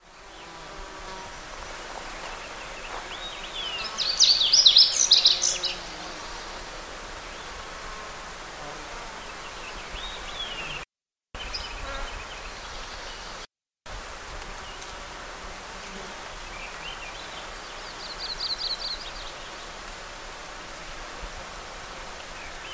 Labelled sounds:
Lazuli Bunting (Passerina amoena)
- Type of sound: song
- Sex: male
- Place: Wright Creek, Prince George, British Columbia, Canada
- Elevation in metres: 696
- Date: 2013-06-23 18:00